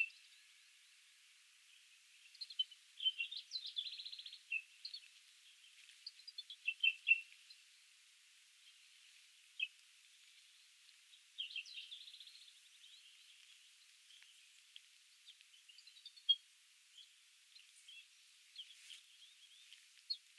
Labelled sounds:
Black-headed Greenfinch (Chloris ambigua)
- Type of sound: song